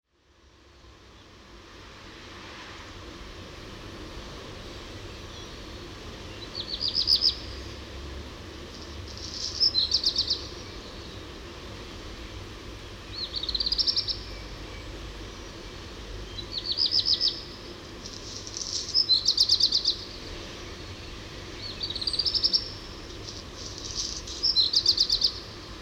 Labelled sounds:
Black Redstart (Phoenicurus ochruros)
- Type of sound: song
- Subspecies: gibraltariensis
- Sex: male
- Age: adult
- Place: Premià de Mar, Spain
- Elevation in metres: 0
- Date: 2022-04-07 06:00